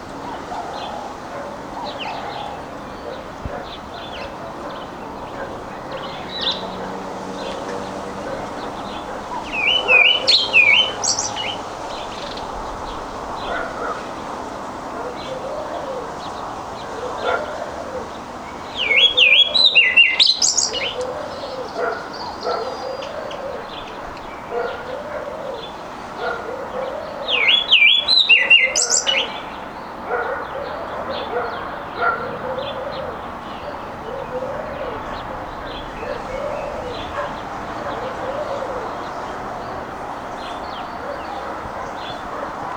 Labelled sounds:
Karoo Thrush (Turdus smithi)
- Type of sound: song